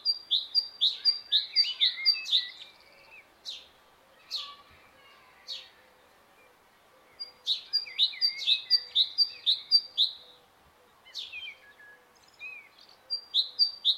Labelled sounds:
Great Tit (Parus major)
- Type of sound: song